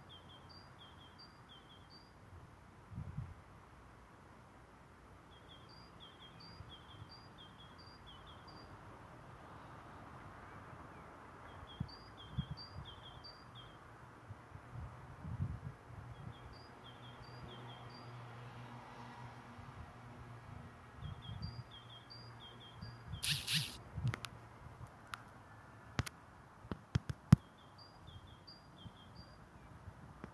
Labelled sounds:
Great Tit (Parus major)
- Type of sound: song